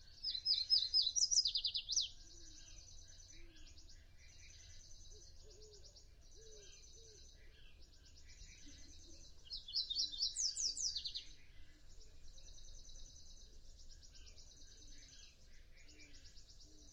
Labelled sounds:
American Yellow Warbler (Setophaga aestiva)
- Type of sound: song